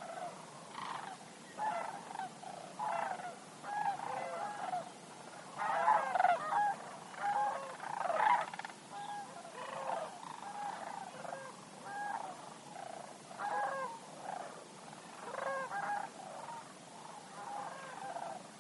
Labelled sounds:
Sandhill Crane (Antigone canadensis)
- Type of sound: call